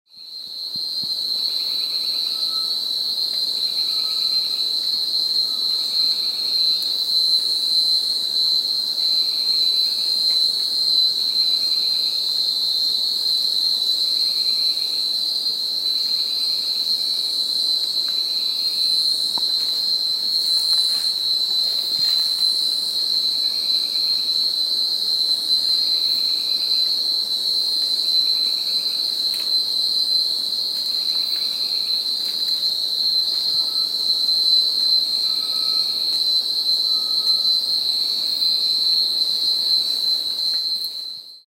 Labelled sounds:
Grey Tinamou (Tinamus tao)
- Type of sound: song
- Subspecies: kleei
- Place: Gualaquiza, Morona Santiago, Ecuador
- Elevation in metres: 1600
- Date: 2014-04-18 17:30